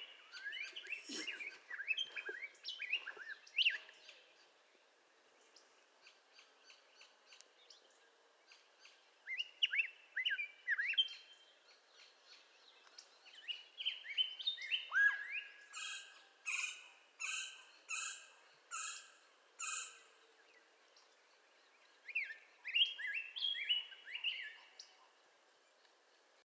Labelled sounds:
Yellow Grosbeak (Pheucticus chrysopeplus)
- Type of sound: song